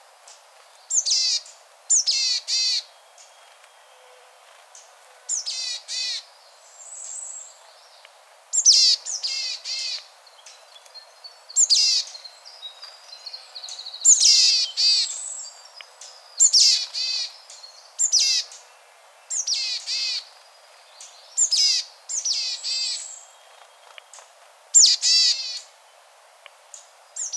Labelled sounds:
Boreal Chickadee (Poecile hudsonicus)
- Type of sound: call